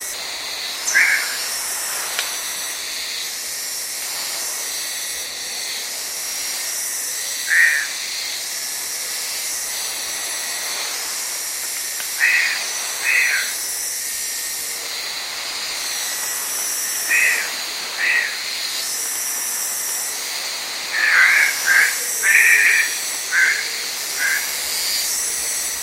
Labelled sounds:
Slender-billed Crow (Corvus enca)
- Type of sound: call
- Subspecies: celebensis
- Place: Tangkoko Nature Reserve, Sulawesi, Indonesia
- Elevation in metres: 10
- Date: 2013-09-21 09:00